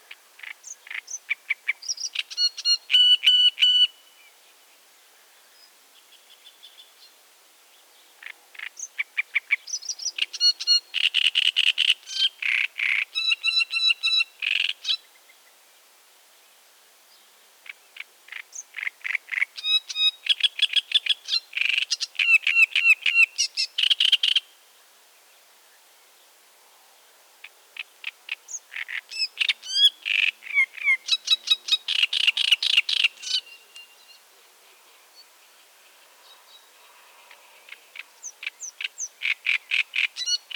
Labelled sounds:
Great Reed Warbler (Acrocephalus arundinaceus)
- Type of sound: song